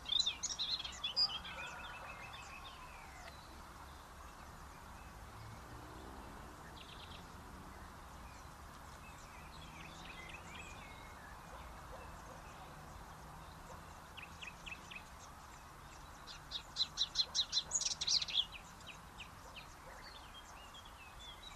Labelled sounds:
Melodious Warbler (Hippolais polyglotta)
- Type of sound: song